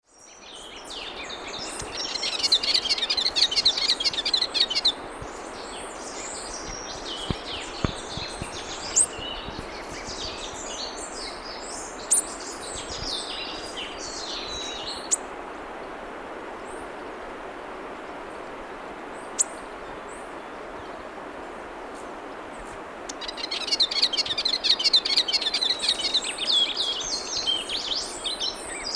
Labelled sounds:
Scarlet-bellied Mountain Tanager (Anisognathus igniventris)
- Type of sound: song
- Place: BioAndina Reserve, Guasca, Cundinamarca, Colombia
- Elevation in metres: 2900
- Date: 2016-01-11 06:30